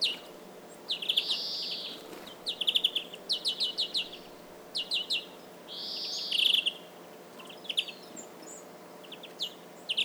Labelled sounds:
European Greenfinch (Chloris chloris)
- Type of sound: call